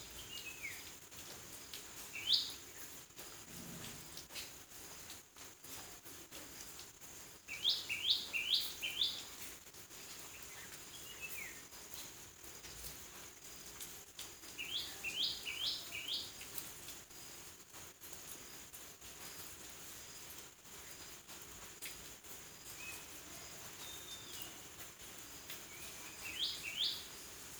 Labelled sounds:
Common Tailorbird (Orthotomus sutorius)
- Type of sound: song